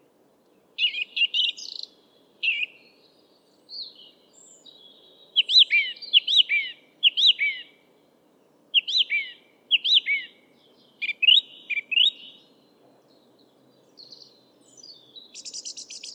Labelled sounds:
Song Thrush (Turdus philomelos)
- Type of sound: song